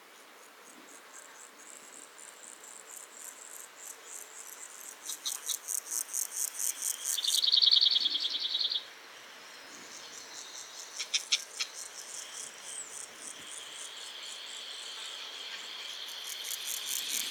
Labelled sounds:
Cirl Bunting (Emberiza cirlus)
- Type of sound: song